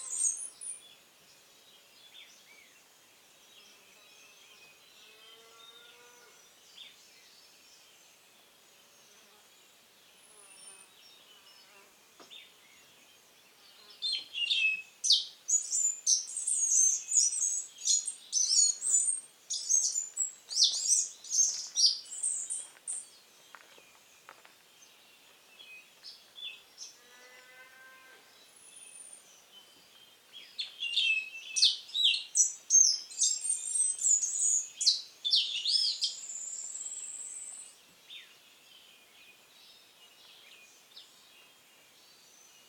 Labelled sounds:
Andean Slaty Thrush (Turdus nigriceps)
- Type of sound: call